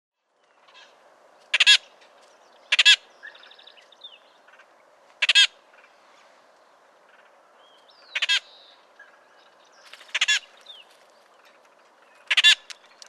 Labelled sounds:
Austral Blackbird (Curaeus curaeus)
- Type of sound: call
- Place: Farellones road, Región Metropolitana, Chile
- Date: 2018-12-10 06:00